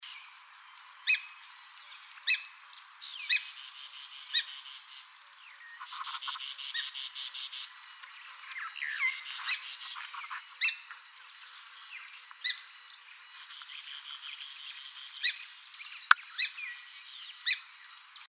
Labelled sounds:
Crowned Hornbill (Lophoceros alboterminatus)
- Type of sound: call
- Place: Cheptebo, Kenya
- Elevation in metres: 1300
- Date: 2017-12-10 09:30